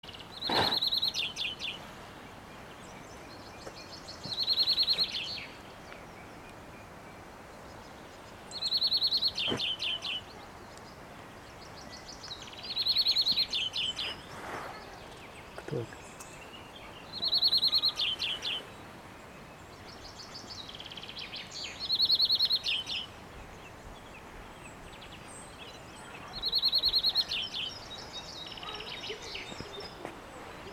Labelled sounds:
European Greenfinch (Chloris chloris)
- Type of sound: imitation, song, imitation: fringilla coelebs
- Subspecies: bilkevitchi
- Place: Sym, Astara, Azerbaijan
- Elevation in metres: 500
- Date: 2019-04-17 08:30